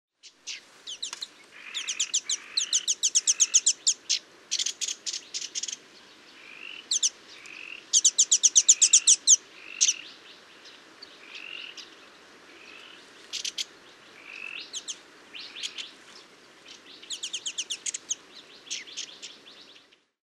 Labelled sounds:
Sri Lanka White-eye (Zosterops ceylonensis)
- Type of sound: call
- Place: Horton Plains, Sri Lanka
- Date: 2016-03-24 8:30